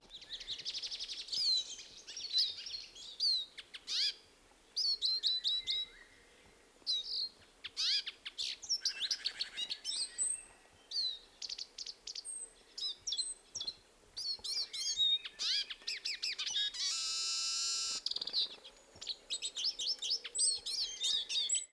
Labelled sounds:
Eurasian Siskin (Spinus spinus)
- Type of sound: call, song
- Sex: female, male
- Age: adult
- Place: Väänikvere, Tartu, Tartu maakond, Estonia
- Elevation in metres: 60
- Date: 2020-03-31 08:30